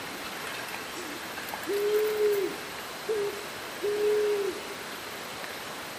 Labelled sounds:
Scaled Pigeon (Patagioenas speciosa)
- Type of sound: song
- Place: Taquaral de Goiás, Taquaral de Goiás, Goiás, Brazil
- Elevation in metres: 750
- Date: 2022-05-27 8:04